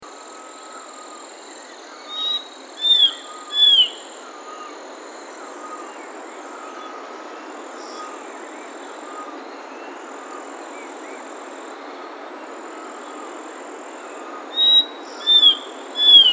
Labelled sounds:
Black-winged Cuckooshrike (Lalage melaschistos)
- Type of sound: call, song
- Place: Mishmi Hills, nr Tawarigaon (1), Arunachal Pradesh, India
- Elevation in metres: 900
- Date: 2013-04-13 09:00
- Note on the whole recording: Two song phrases followed by quieter calls